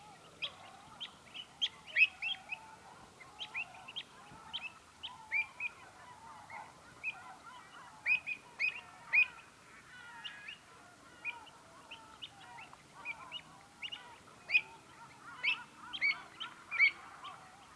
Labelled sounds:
Pied Avocet (Recurvirostra avosetta)
- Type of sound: call
- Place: Baix Ebre (near Riumar), Tarragona, Catalunya, Spain
- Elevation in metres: 0
- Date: 2024-02-18 09:30